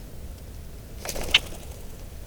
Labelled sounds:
Red-winged Blackbird (Agelaius phoeniceus)
- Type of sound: alarm call, call, flight call
- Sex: male
- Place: Ahome, Sinaloa, Mexico
- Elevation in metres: 20
- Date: 2020-06-02 08:00
- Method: field recording, in the hand